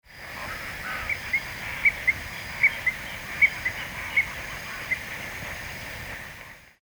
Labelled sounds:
Great Rufous Woodcreeper (Xiphocolaptes major)
- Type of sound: song
- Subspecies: remoratus
- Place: Fazenda das Araras, Ruta Transpantaneira, Pocone, Mato Grosso, Brazil
- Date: 1992-02-18